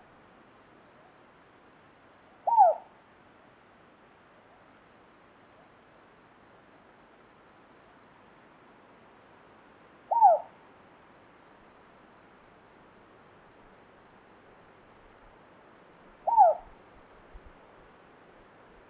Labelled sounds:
Collared Scops Owl (Otus lettia)
- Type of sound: song